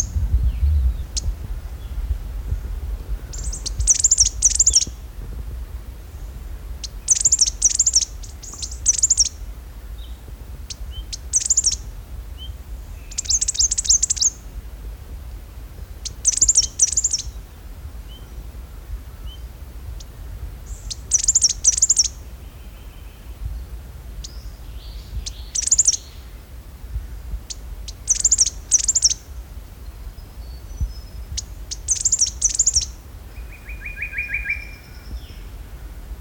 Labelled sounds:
Buff-rumped Thornbill (Acanthiza reguloides)